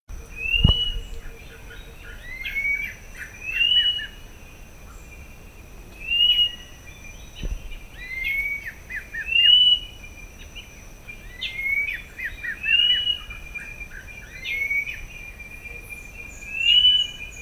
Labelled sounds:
Blackcap Illadopsis (Illadopsis cleaveri)
- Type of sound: song
- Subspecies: johnsoni
- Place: Tiwai Island Wildlife Sanctuary, Sierra Leone
- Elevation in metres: 130
- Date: 2022-12-05 07:00